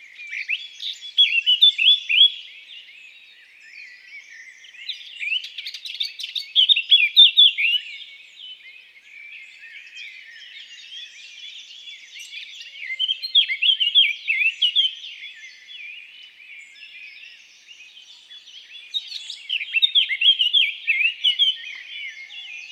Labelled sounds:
Eurasian Blackcap (Sylvia atricapilla)
- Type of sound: song